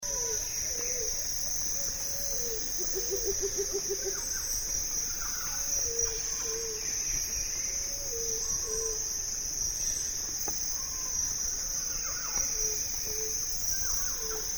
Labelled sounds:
Banggai Fruit Dove (Ptilinopus subgularis)
- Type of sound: song
- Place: north-east of Kawalu, Peleng (site 2), Indonesia
- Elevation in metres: 50
- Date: 2011-06-26 07:30